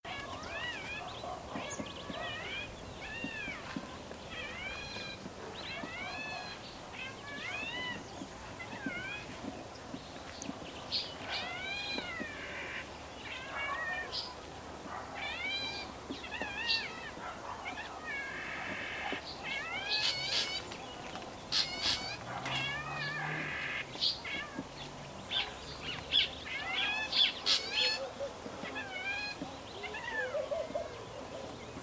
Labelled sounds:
Fork-tailed Drongo (Dicrurus adsimilis)
- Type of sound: mimicking
- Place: Grahamstown, Western District, Eastern Cape, South Africa
- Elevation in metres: 600
- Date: 2016-08-30 07:00
- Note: A single bird seen and heard mimicking a cat from a tree in a suburban garden. It was shortly accompanied by two other drongos before they flew off